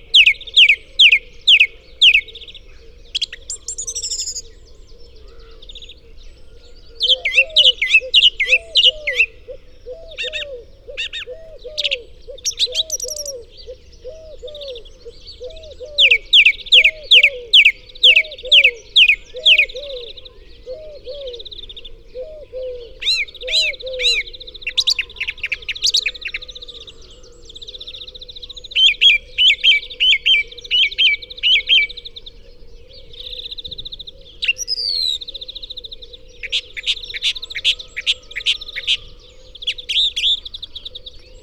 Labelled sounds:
Song Thrush (Turdus philomelos)
- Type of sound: song